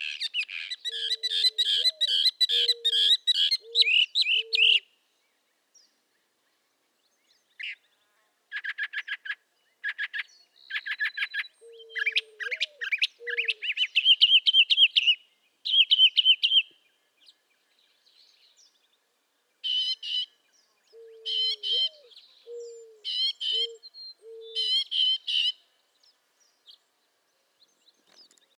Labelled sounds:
Northern Mockingbird (Mimus polyglottos)